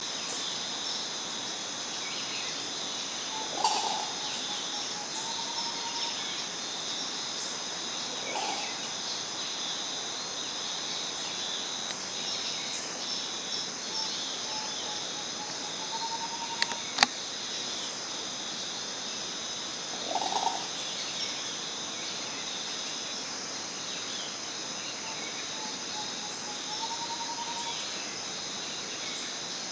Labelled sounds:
Green Ibis (Mesembrinibis cayennensis)
- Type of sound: call
- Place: Santa María, Boyacá, Colombia
- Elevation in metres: 800
- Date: 2016-05-15 06:30